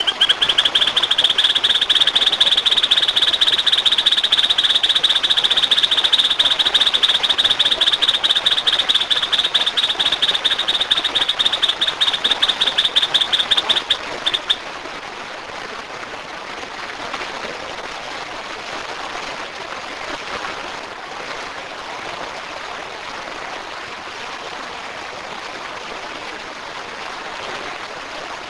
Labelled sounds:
Merida Tapaculo (Scytalopus meridanus)
- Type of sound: song
- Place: La Mucuy, Sierra Nevada NP, Merida, Venezuela
- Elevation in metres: 2400